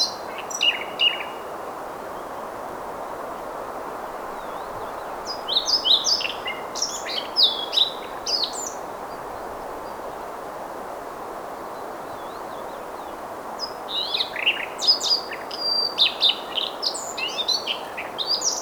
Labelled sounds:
Siberian Rubythroat (Calliope calliope)
- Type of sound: song